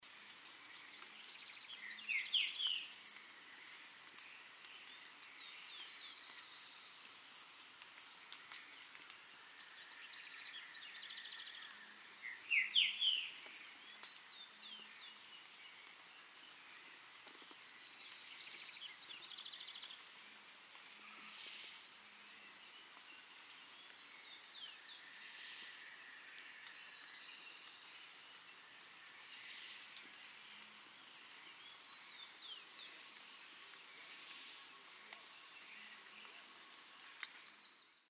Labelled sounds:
Scale-throated Hermit (Phaethornis eurynome)
- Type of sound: song
- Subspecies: eurynome
- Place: Intervales State Park. Residential area, Brazil
- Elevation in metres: 830
- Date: 2002-08-12 08:01
- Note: Monte Rosa. Secondary montane forest and scrub